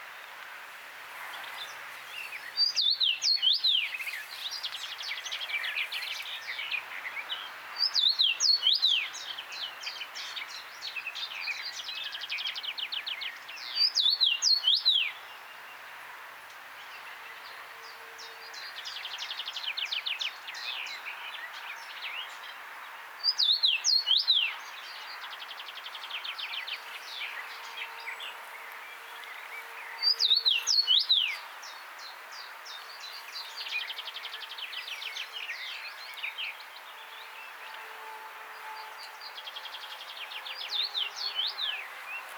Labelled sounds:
Common Rosefinch (Carpodacus erythrinus)
- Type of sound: song
- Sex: male
- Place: Gedser, Guldborgsund Municipality, Region Zealand, Denmark
- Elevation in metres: 0
- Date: 2019-05-18 08:00